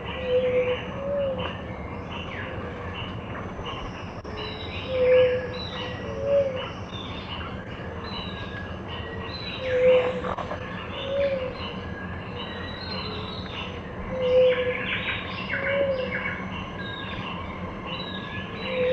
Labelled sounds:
Grey-fronted Dove (Leptotila rufaxilla)
- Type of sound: song